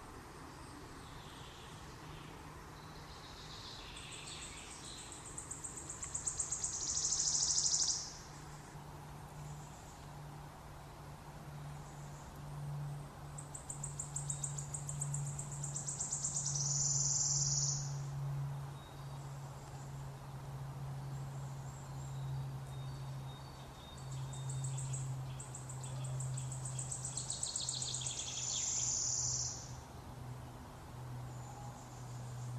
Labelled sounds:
Wood Warbler (Phylloscopus sibilatrix)